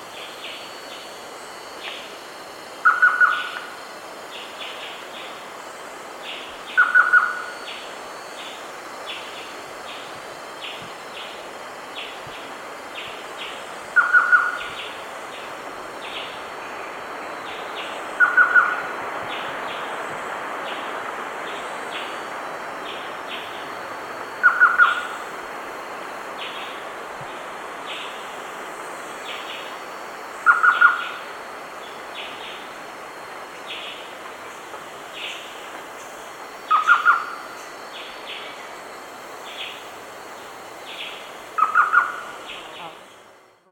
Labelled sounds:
Orange-breasted Trogon (Harpactes oreskios)
- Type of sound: song